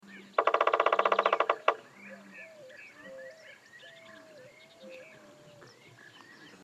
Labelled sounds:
Gila Woodpecker (Melanerpes uropygialis)
- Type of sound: drumming
- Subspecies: uropygialis
- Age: adult
- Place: San Bernardino National Wildlife Refuge, Cochise County, Arizona, United States
- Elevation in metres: 1100
- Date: 2019-07-15 07:53
- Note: drumming once from a snag of cottonwood trunk; date stamp/file name of year is wrong